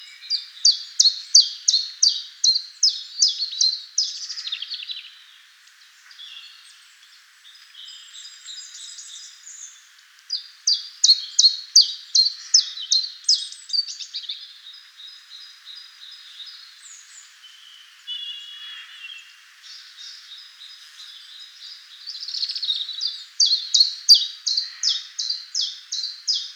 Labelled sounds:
Common Chiffchaff (Phylloscopus collybita)
- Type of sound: song
- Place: Great Britain, Bedford, England, United Kingdom
- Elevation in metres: 70
- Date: 2019-04-05 13:00
- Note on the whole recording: True stereo recording. High pass filter used. Mixed woodland